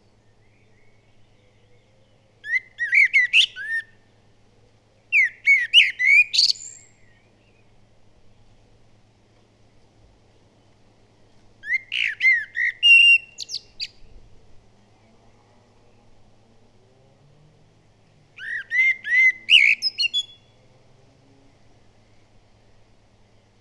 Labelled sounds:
Common Blackbird (Turdus merula)
- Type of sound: song